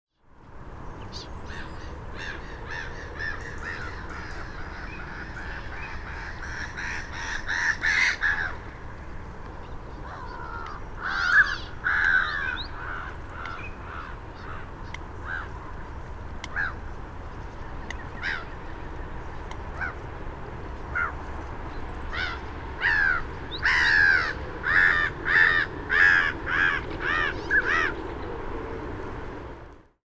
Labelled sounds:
Black-headed Gull (Chroicocephalus ridibundus)
- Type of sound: call, flight call
- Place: Provinciaal Overstromingsgebied Jutse Plassen (near Putte), Antwerpen, Vlaanderen, Belgium
- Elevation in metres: 10
- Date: 2021-01-23 10:00